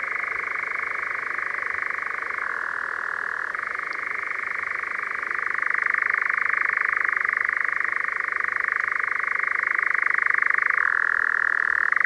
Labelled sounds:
European Nightjar (Caprimulgus europaeus)
- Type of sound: song